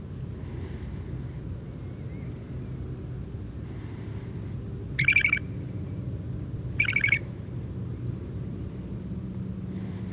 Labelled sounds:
Loggerhead Shrike (Lanius ludovicianus)
- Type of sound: song